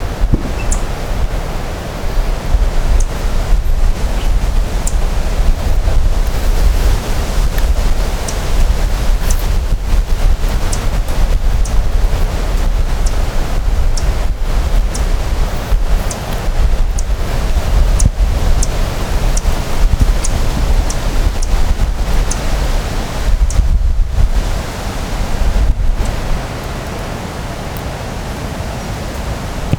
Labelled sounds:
Asian Stubtail (Urosphena squameiceps)
- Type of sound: call
- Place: Yehliu IBA, Taiwan
- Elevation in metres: 40
- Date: 2023-11-25 08:13